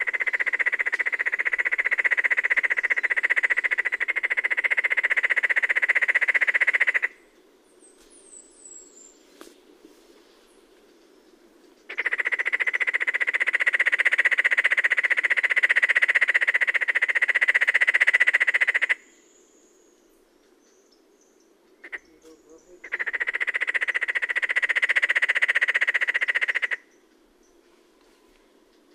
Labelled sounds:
Red-fronted Coua (Coua reynaudii)
- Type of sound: call